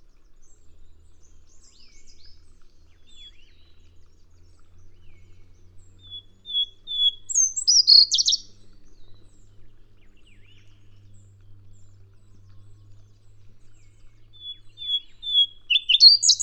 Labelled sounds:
Indian Blue Robin (Larvivora brunnea)
- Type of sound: song